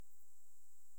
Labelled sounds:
Dark Bush-cricket (Pholidoptera griseoaptera)
- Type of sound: calling song
- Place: Vaals, Vijlen, Groenenweg, Netherlands
- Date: 2017-09-16 00:00